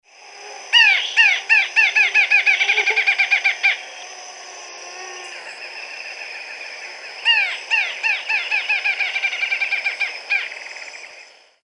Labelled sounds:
Grey-hooded Flycatcher (Mionectes rufiventris)
- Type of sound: song
- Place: Ocampos, San Rafael, Itapua, Paraguay
- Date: 2001-10-17